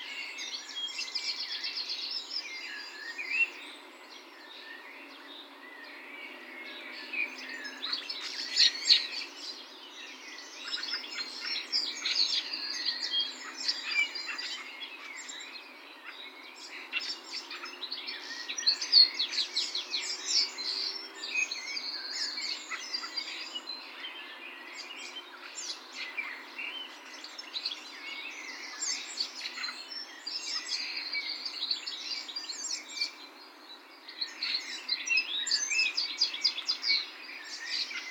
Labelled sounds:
European Goldfinch (Carduelis carduelis)